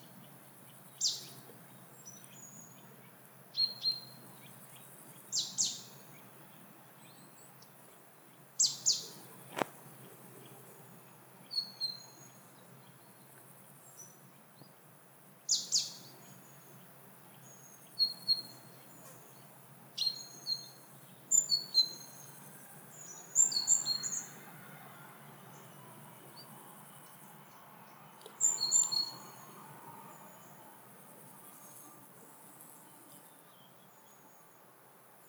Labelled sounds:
Great Tit (Parus major)
- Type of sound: call